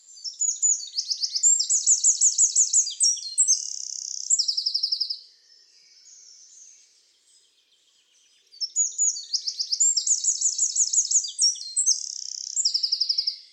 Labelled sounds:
Eurasian Wren (Troglodytes troglodytes)
- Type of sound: song
- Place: Raizeux, Yvelines, Île-de-France, France
- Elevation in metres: 120
- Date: 2020-06-17 08:00